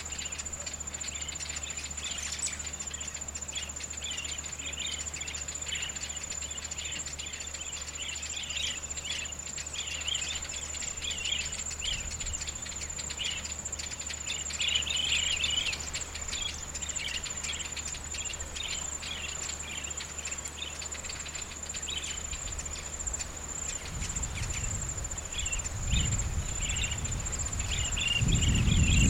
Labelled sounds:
White-throated Bee-eater (Merops albicollis)